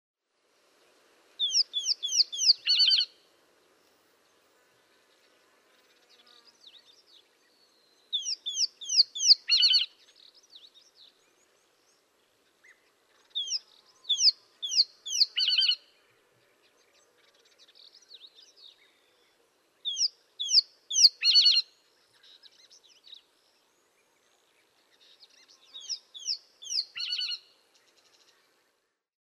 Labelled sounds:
Rattling Cisticola (Cisticola chiniana)
- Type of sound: song
- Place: Cheetah Inn area, Hoedspruit, Limpopo, South Africa
- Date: 2013-02-11 07:00